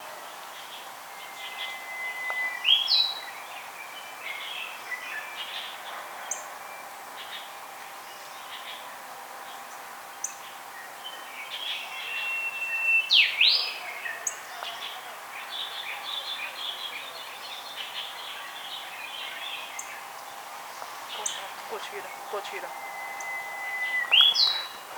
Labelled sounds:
Brown-flanked Bush Warbler (Horornis fortipes)
- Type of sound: song
- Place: 東引介壽堂, Taiwan
- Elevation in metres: 60
- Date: 2022-04-21 10:30